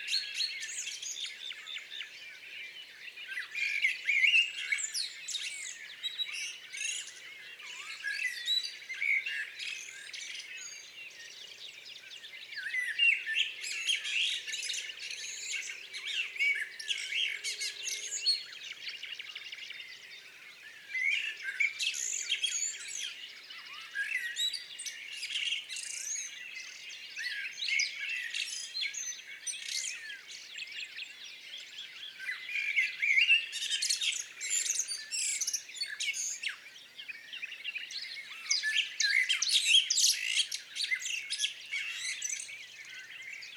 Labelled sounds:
Common Blackbird (Turdus merula)
- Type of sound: song